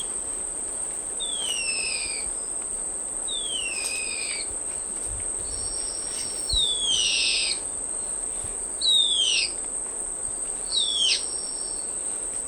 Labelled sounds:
Ocellated Antbird (Phaenostictus mcleannani)
- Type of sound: call
- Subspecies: pacificus
- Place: Luis Vargas Torres (Cab. en Playa de Oro) (near Playa de Oro), Eloy Alfaro, Esmeraldas, Ecuador
- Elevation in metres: 90
- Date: 2019-11-07 14:00